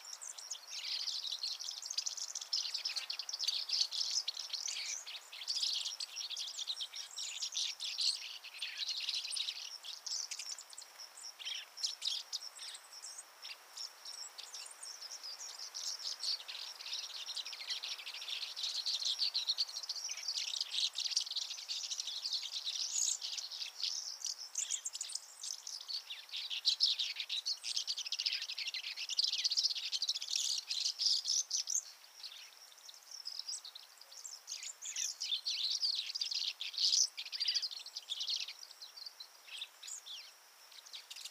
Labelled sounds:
Brewer's Sparrow (Spizella breweri)
- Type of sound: song